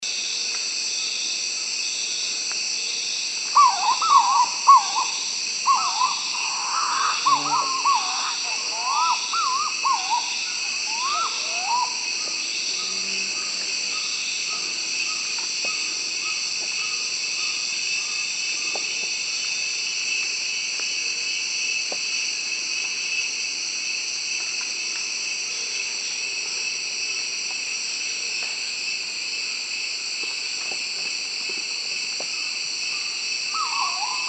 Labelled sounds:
Purple-throated Fruitcrow (Querula purpurata)
- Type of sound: song
- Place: Reserva Extrativista Alto Juruá. Foz do Breu, Brazil
- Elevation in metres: 240
- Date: 1999-09-15 08:25
- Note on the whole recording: terra firme forest - two birds, probably a pair (one was certainly a male) after playback of recording from SE Peru - gliding flight from tree to tree, c.20m up